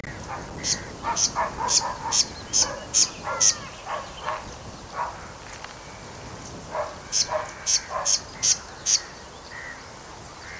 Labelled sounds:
Coastal Cisticola (Cisticola haematocephalus)
- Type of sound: alarm call, call
- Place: Dar es Salaam, Kinondoni, Dar es Salam, Tanzania
- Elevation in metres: 0
- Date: 2019-10-26 10:00